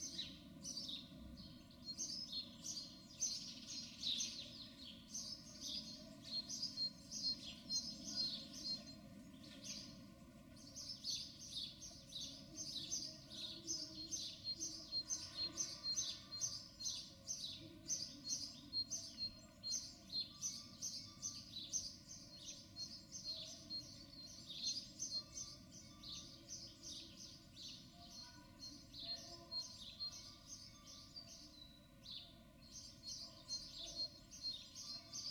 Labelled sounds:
House Sparrow (Passer domesticus)